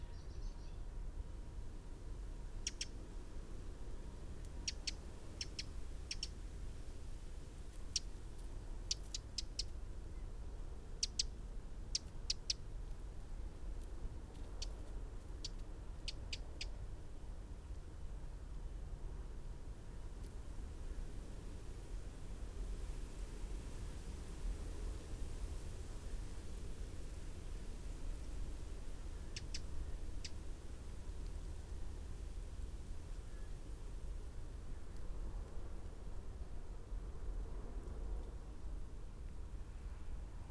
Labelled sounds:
Eurasian Wren (Troglodytes troglodytes)
- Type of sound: call
- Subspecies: troglodytes
- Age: adult
- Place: Ryedale District, (near West Lutton), North Yorkshire, England, United Kingdom
- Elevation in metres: 100
- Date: 2020-10-27 06:38